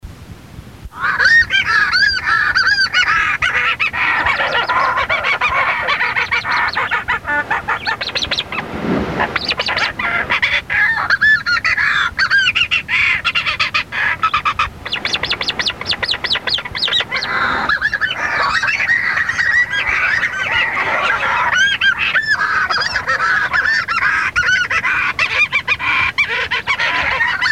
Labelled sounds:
Audubon's Shearwater (Puffinus lherminieri)
- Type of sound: call
- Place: Morro da Viuvinha Island, Fernando de Noronha Archipelago, Brazil
- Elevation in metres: 10
- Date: 2005-10-08 20:00
- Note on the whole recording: Adults and nestlings